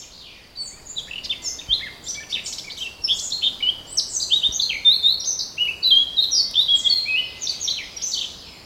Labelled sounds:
Eurasian Blackcap (Sylvia atricapilla)
- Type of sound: song
- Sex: male
- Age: adult
- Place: Gmina Kampinos (near Gawartowa Wola), Powiat warszawski zachodni, mazowieckie, Poland
- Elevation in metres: 80
- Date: 2019-05-19 06:30
- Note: was a pair